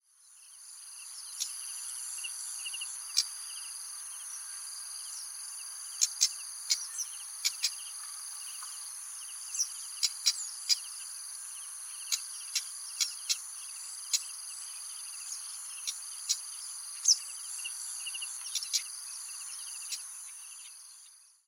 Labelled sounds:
Black-browed Reed Warbler (Acrocephalus bistrigiceps)
- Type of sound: call
- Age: adult
- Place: Chui Chak Paddyfields, Perak, Malaysia
- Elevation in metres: 20
- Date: 2024-01-28 07:30